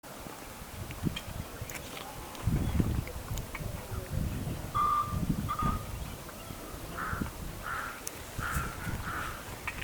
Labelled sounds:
Common Pheasant (Phasianus colchicus)
- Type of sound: song
- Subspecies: turcestanicus
- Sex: male
- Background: Rook (Corvus frugilegus)
- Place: Chinaz, Chinaz District, Tashkent Province, Uzbekistan
- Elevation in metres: 260
- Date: 2014-05-12 12:00